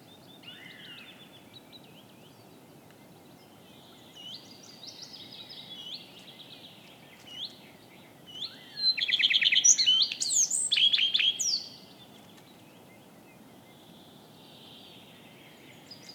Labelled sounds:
Common Redstart (Phoenicurus phoenicurus)
- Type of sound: song